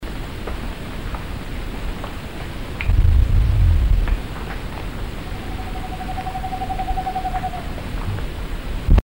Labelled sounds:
'Santa Marta' Screech-Owl (Megascops sp)
- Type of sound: Song
- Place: Estacion San Lorenzo arriba (PNN Sierra Nevada de Santa Marta), Vereda San Lorenzo, Mpio San Lorenzo, Magdalena, Colombia
- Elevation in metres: 2500
- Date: 2000-11-02 14:40